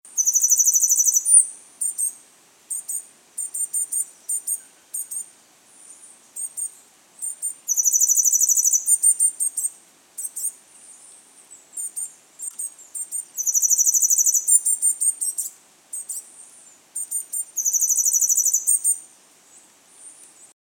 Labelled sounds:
Temminck's Seedeater (Sporophila falcirostris)
- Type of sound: call, song
- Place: Pedra de Amolar, Corupá, Brazil
- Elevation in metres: 280
- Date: 2011-09-25 10:53